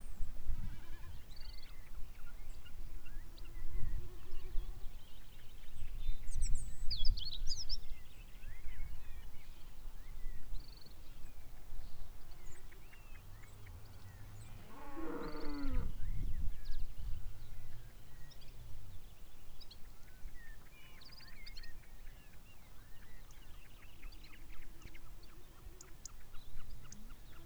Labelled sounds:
Common Snipe (Gallinago gallinago)
- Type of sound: drumming, song
- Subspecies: gallinago
- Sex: male
- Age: adult
- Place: Pico Gaspar, Angra do Heroísmo, Azores, Portugal
- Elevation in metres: 550
- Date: 2023-06-01 18:49